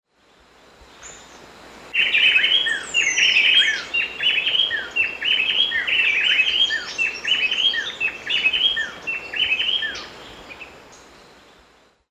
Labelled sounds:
Grey-breasted Wood Wren (Henicorhina leucophrys)
- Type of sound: duet
- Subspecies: hilaris
- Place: Loja: 5 km W Celica, Ecuador
- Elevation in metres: 1900